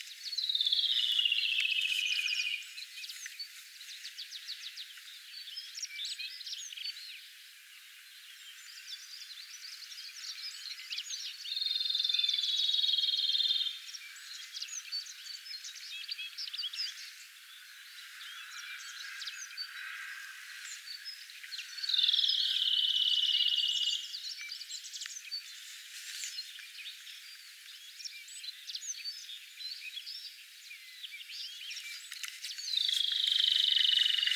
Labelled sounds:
Rufous-tailed Robin (Larvivora sibilans)
- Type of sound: song